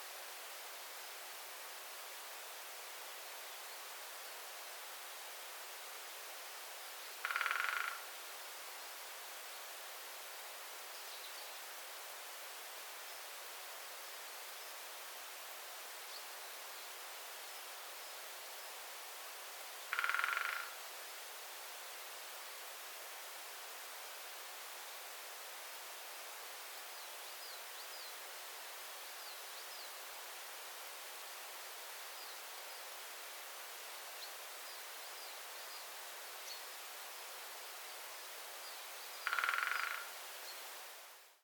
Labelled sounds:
Great Spotted Woodpecker (Dendrocopos major)
- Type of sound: drumming